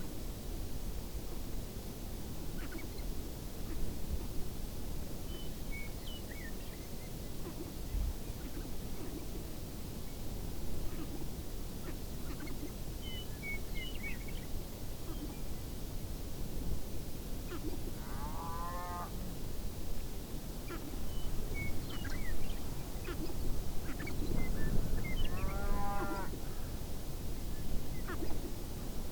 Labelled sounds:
Sharp-tailed Grouse (Tympanuchus phasianellus)